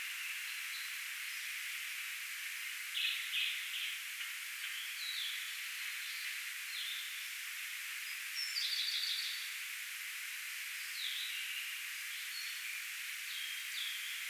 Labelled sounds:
Siberian Blue Robin (Larvivora cyane)
- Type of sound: song
- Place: Rechka Mishiha village at Baikal Ringing Station, Tankhoy, Irkutsk, Russian Federation
- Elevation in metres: 461
- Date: 2018-05-29 21:42